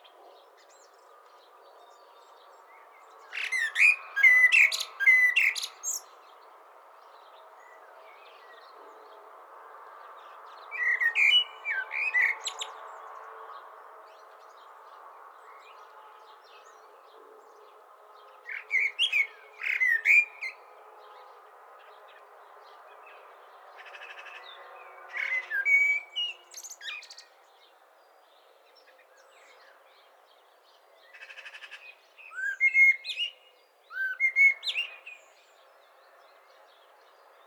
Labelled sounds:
Common Blackbird (Turdus merula)
- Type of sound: song